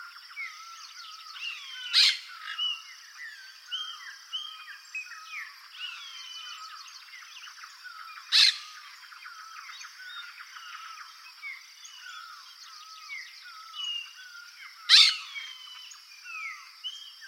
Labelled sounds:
Peach-fronted Parakeet (Eupsittula aurea)
- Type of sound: call
- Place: Lomas de Arena, Santa Cruz, Bolivia
- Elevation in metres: 420
- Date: 2015-05-01 07:30